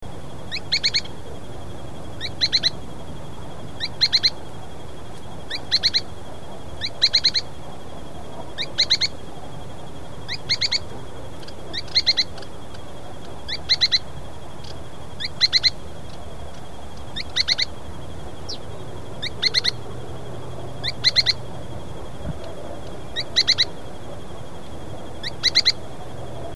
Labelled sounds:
Spix's Spinetail (Synallaxis spixi)
- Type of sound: song
- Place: Parque Ecológico da Raposa, Apucarana - PR, Brazil
- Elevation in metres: 780
- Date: 2010-07-15 11:46